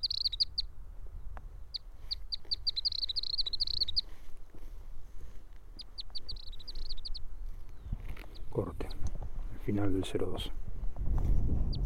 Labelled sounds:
Buff-winged Cinclodes (Cinclodes fuscus)
- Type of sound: song